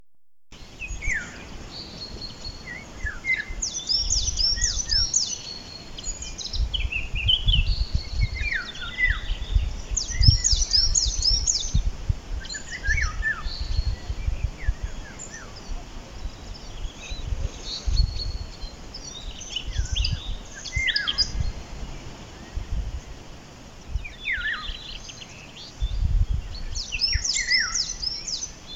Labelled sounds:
Eurasian Golden Oriole (Oriolus oriolus)
- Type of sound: call, song
- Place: Recoaro Terme, Provincia di Vicenza, Veneto, Italy
- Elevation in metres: 1100
- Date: 2020-05-14 09:30